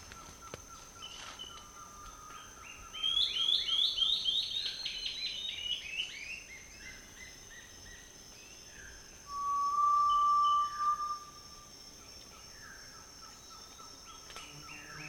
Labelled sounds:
White-cheeked Antbird (Gymnopithys leucaspis)